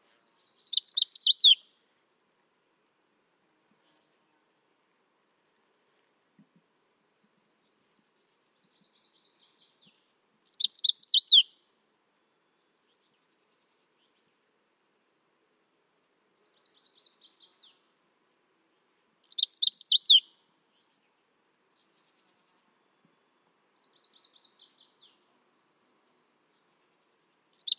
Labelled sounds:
Magnolia Warbler (Setophaga magnolia)
- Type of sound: song